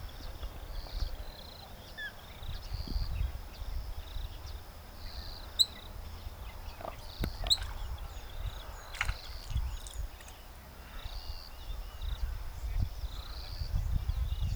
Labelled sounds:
Little Grebe (Tachybaptus ruficollis)
- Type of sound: call